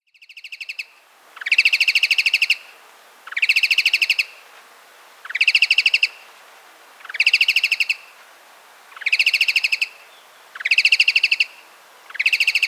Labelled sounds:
White-throated Babbler (Argya gularis)
- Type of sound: call
- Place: Nyaung-U, Mandalay Region, Myanmar
- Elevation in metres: 70
- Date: 2019-11-19 11:04